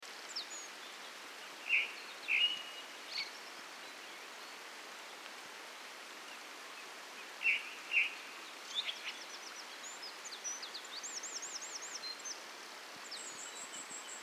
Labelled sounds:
Ring Ouzel (Turdus torquatus)
- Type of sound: song
- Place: Gemeinde Dornbirn (near Viktorsberg), Feldkirch, Vorarlberg, Austria
- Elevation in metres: 1400
- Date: 2014-05-20